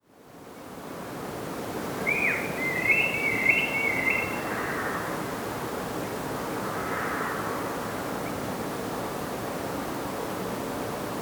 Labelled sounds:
Common Blackbird (Turdus merula)
- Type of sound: aberrant, song
- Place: Santa Maria, Mato Santo Espírito(near Tavira), Tavira, Faro, Portugal
- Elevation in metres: 30
- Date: 2020-05-04 04:42
- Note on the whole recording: Recorder: Zoom H1n Windscreen: Zoom WSU-1 Editing: Audacity (High-pass filter 500Hz/6dB, sound normalized to -3dB)